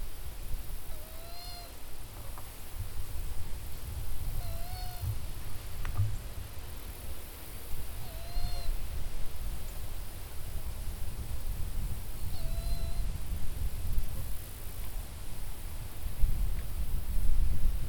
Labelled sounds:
Common Gallinule (Gallinula galeata)